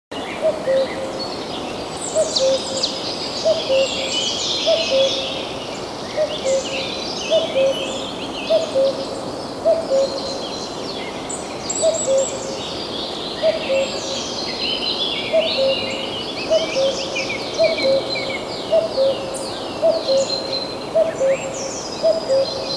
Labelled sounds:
Common Cuckoo (Cuculus canorus)
- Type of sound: song
- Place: Augsburg, Siebentischwald I, Germany
- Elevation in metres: 496
- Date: 2011-05-20